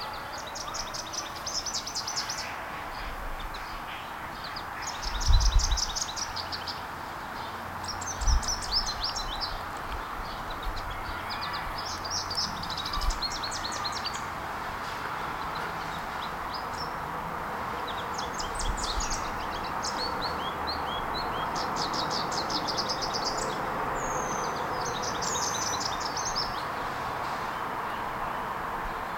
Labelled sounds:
American Goldfinch (Spinus tristis)